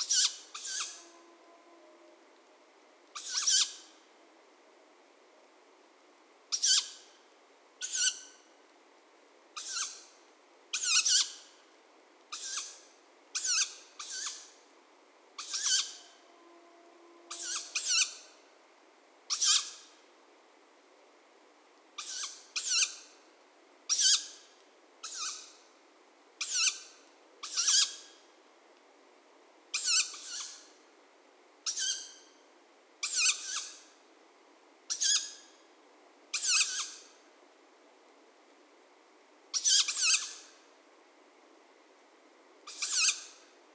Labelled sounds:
Tawny Owl (Strix aluco)
- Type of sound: begging call